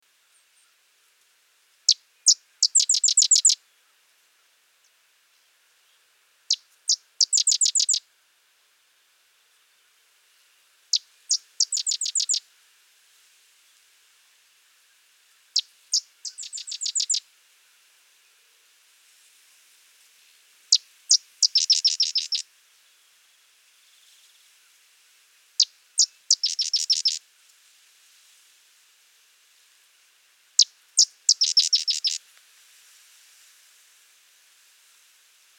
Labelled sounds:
Sedge Wren (Cistothorus stellaris)
- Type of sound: song
- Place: Murphy-Hanrehan Park Reserve, Dakota, Minnesota, United States
- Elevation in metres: 300
- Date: 2013-07-27 06:50
- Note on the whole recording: Singing from 5-10m off the trail in tallgrass prairie. Periodically moved between perches while singing. More Sedge Wrens audible in the background. Overcast,relatively windy, and unseasonably cool. Some light drizzle early in the morning. Recorded with homemade parabolic reflector and Olympus LS-10S